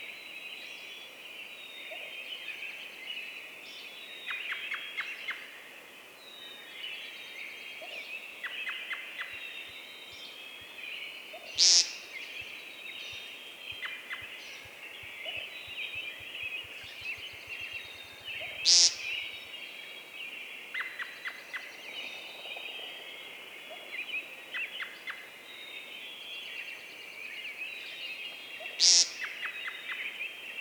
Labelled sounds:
American Woodcock (Scolopax minor)